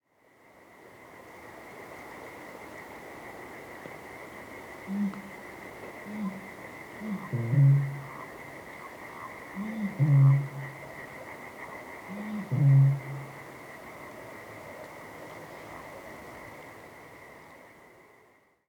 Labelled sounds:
Eurasian Bittern (Botaurus stellaris)
- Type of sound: song
- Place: Gmina Wyry (near Wyry), Powiat mikołowski, Śląskie, Poland
- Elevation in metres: 260
- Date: 2021-04-21 20:30
- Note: Small pond at the edge of a forest, ME 66, Tascam DR-100 MK III